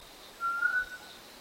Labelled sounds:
Thicket Tinamou (Crypturellus cinnamomeus)
- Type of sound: song
- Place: Camino Hacia Geotermia, Nicaragua
- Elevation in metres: 190
- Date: 2016-09-16 16:00